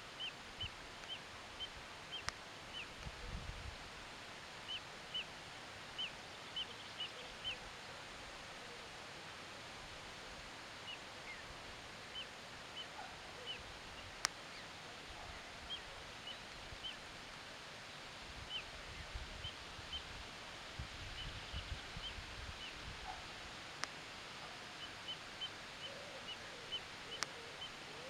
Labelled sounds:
Little Ringed Plover (Charadrius dubius)
- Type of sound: call